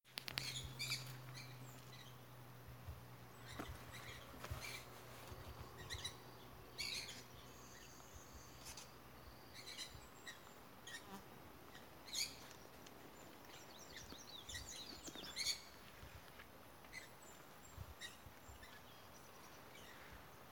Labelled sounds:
Maroon-tailed Parakeet (Pyrrhura melanura)
- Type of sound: call
- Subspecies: pacifica
- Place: Reserva Natural río Ñambí, Vereda el Barro, Altaquer, Barbacoas, Nariño., Colombia
- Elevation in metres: 1400
- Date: 2018-10-12 10:00
- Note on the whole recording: About 30 individuals eating from a Fig Tree